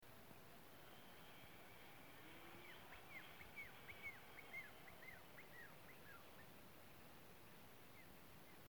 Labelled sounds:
Jameson's Snipe (Gallinago jamesoni)
- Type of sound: nocturnal flight call
- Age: adult
- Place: Laguna Chinchilla, Saraguro, Loja, Ecuador
- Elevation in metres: 3700
- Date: 2020-10-25 05:00